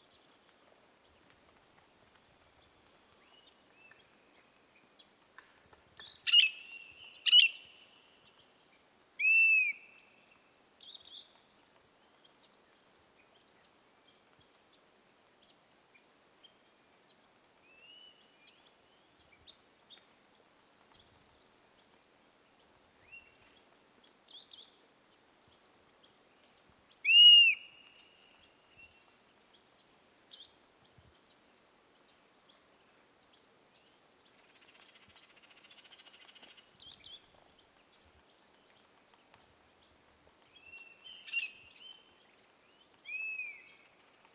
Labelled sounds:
Dusky-capped Flycatcher (Myiarchus tuberculifer)
- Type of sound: call